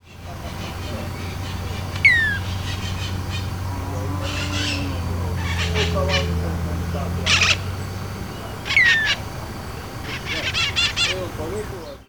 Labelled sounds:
Large Elaenia (Elaenia spectabilis)
- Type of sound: call
- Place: Brejo dos Caboclinhos, Corumbataí, São Paulo, Brazil
- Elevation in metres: 600
- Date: 2019-09-01 09:47